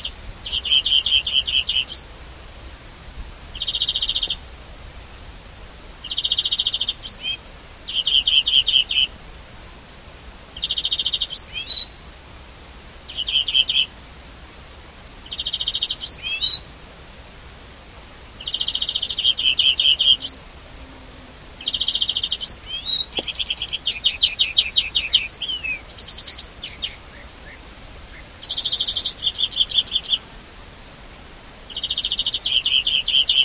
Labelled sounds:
European Greenfinch (Chloris chloris)
- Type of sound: song